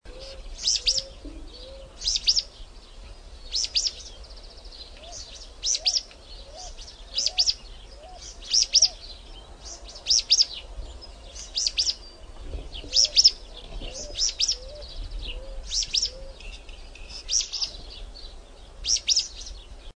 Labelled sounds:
Pale-breasted Spinetail (Synallaxis albescens)
- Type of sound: call
- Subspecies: australis
- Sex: female, male
- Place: Monte Yucat, General San Martín Department, Córdoba, Argentina
- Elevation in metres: 180
- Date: 1983-11-12 14:30
- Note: Calls of two nesting spinetails in open tala woodland. The nest built in a tala tree contained 2 eggs